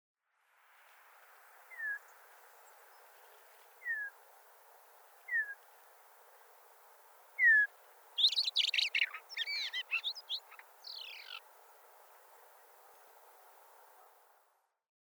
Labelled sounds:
Western Meadowlark (Sturnella neglecta)
- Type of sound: call, song
- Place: Tijuana Slough NWR, trail from south end of 5th street, Imperial Beach, California, United States
- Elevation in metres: 0
- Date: 2012-03-04 11:06